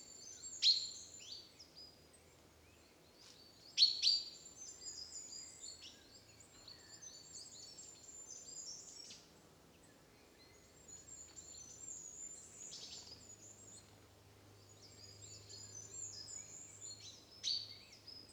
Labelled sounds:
Common Chaffinch (Fringilla coelebs)
- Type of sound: call